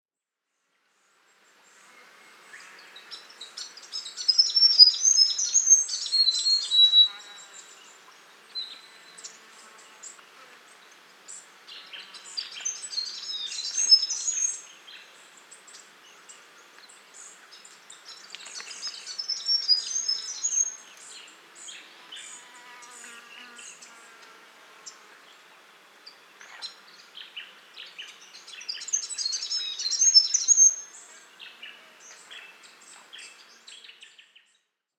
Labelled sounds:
Grey Fantail (Rhipidura albiscapa)
- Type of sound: song
- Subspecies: alisteri
- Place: Dunn's Swamp, Wollemi National Park, New South Wales, Australia
- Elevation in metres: 650
- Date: 2016-10-24 18:00